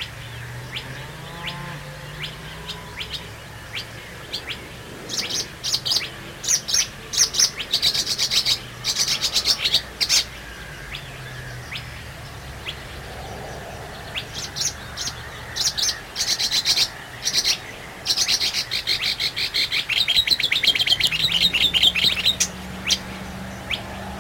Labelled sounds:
Marsh Warbler (Acrocephalus palustris)
- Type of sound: song